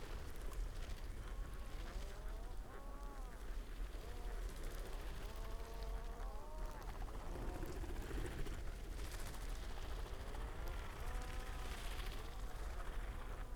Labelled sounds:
Atlantic Puffin (Fratercula arctica)
- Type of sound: call